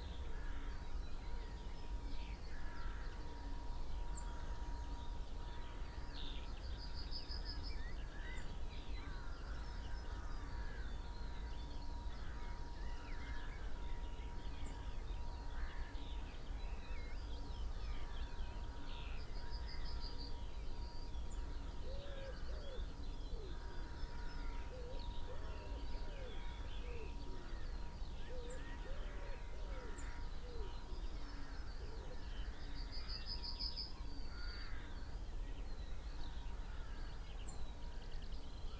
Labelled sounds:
Carrion Crow (Corvus corone)